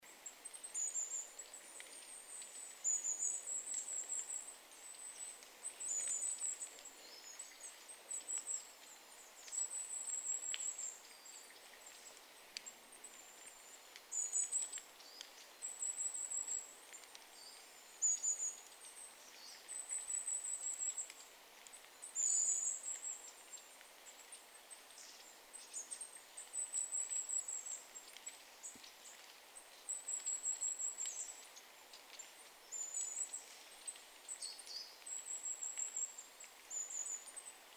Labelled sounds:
Goldcrest (Regulus regulus)
- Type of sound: call
- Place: Northaw, Herts, United Kingdom
- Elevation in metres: 120
- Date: 2016-12-13 10:45
- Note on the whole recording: Uploaded to compare Long-tailed Tit (calls are lower) and Goldcrest (calls higher)